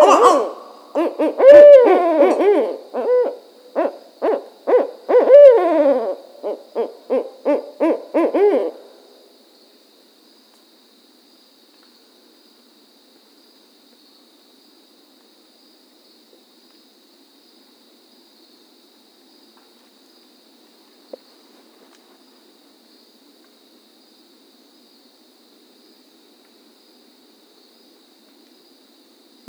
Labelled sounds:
Barred Owl (Strix varia)